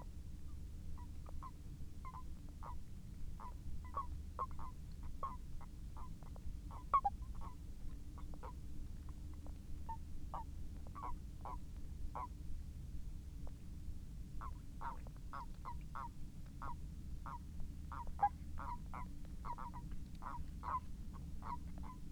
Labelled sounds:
Common Toad (Bufo bufo)
- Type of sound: advertisement call